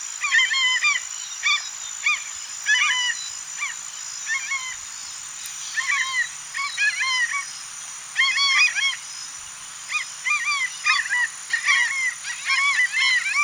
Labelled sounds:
Large-billed Tern (Phaetusa simplex)
- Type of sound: call